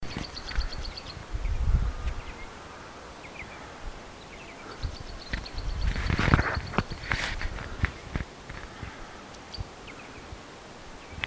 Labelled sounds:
Karoo Prinia (Prinia maculosa)
- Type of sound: call
- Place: Klein Thaba Bosigo, Fouriesburg, Free State, South Africa
- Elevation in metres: 1800
- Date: 2013-08-22 09:00